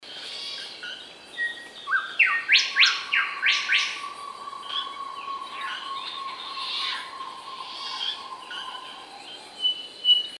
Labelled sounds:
Moustached Kingfisher (Actenoides bougainvillei)
- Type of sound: song, presumed song
- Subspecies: excelsus
- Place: Chupukama Ridge Guadalcanal 1470m, Solomon Islands
- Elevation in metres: 1470
- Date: 2015-09-14 05:45